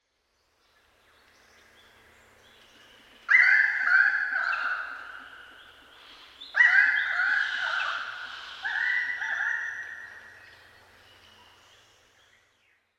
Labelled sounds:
Pied Currawong (Strepera graculina)
- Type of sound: flight call
- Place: Bril Bril, New South Wales, Australia
- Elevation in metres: 380
- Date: 2015-05-25 07:00